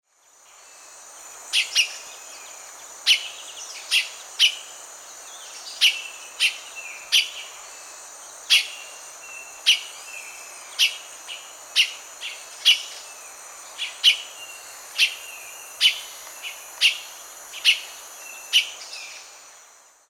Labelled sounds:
Lemon-rumped Tanager (Ramphocelus icteronotus)
- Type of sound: call
- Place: Esmeraldas: Playa de Oro, village and vicinity, Río Santiago, Ecuador
- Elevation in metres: 60